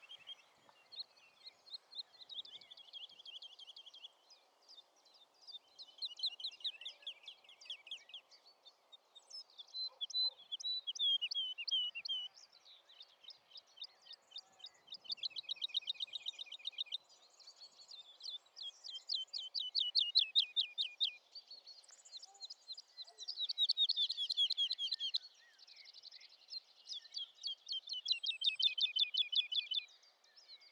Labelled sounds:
Woodlark (Lullula arborea)
- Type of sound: Flight song
- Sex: male
- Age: adult
- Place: Arrondissement de Montbard (near Sainte-Colombe), Côte-d'Or, Bourgogne-Franche-Comté, France
- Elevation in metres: 460
- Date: 2023-05-04 06:30
- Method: in the hand